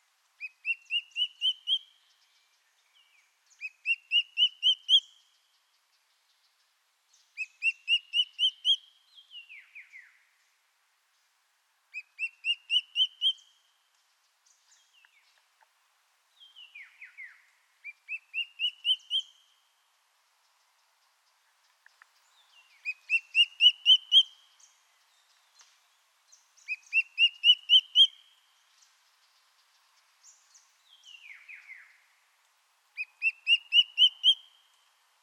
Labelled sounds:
Square-tailed Drongo-Cuckoo (Surniculus lugubris)
- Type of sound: call
- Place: Zigzag Road, Palawan, MIMAROPA, Philippines
- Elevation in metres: 30
- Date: 2016-05-10 08:00